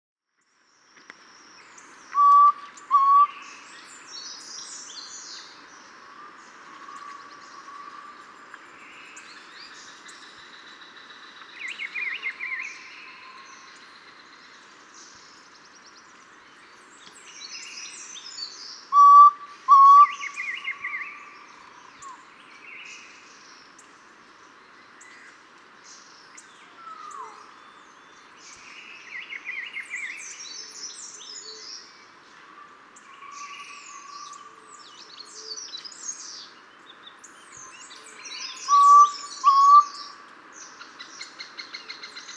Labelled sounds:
White-throated Antpitta (Grallaria albigula)
- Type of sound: song
- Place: Calilegua NP, Jujuy, Argentina
- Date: 2013-10-19 17:00
- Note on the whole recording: Also: Rufous-browed Peppershrike